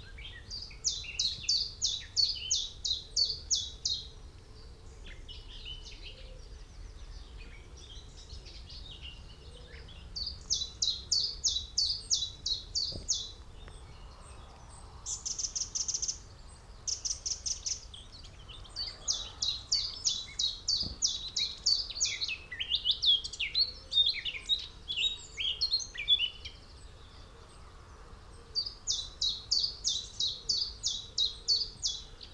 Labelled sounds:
Common Chiffchaff (Phylloscopus collybita)
- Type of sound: song